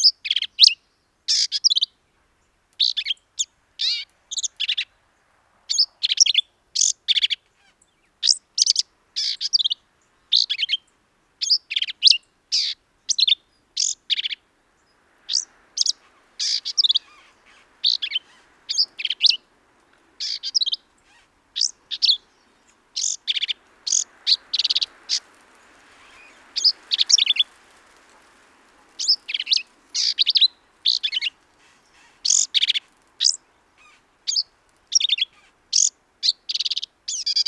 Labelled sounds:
Black-capped Vireo (Vireo atricapilla)
- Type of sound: song